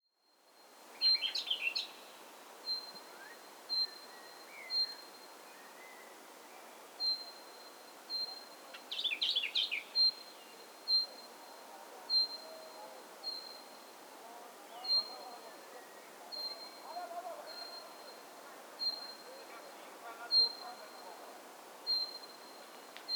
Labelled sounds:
Hume's Whitethroat (Curruca althaea)
- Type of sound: song
- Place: Khakestar, Razavi Khorasan Province, Iran
- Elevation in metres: 1600
- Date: 2022-05-02 13:25